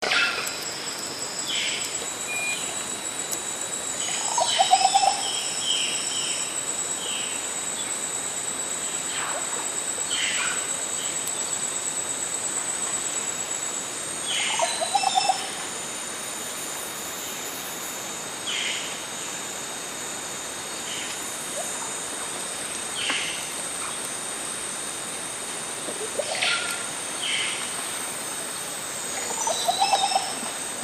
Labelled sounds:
Green Oropendola (Psarocolius viridis)
- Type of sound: song
- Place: General Farfan, Lago Agrio, Provincia de Sucumbíos, Ecuador
- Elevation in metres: 280
- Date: 2019-10-27 15:30